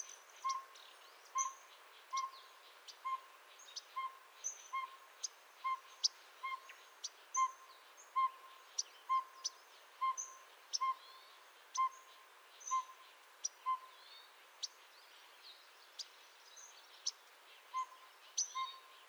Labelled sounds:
Northern Pygmy Owl (Glaucidium californicum)
- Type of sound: song